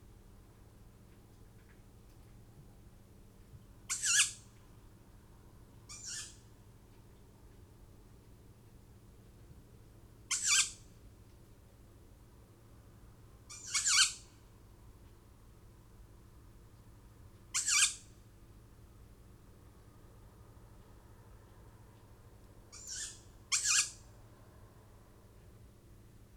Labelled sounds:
Tawny Owl (Strix aluco)
- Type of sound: begging call